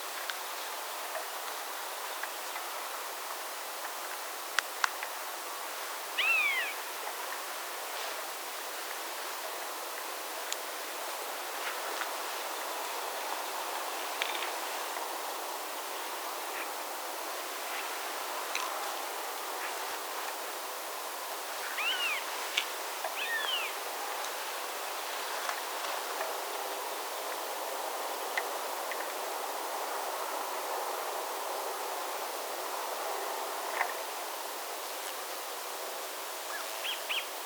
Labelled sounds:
Siberian Jay (Perisoreus infaustus)
- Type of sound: call